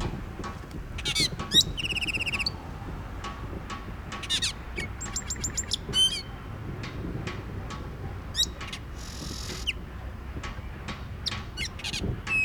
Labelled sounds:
Austral Blackbird (Curaeus curaeus)
- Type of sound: song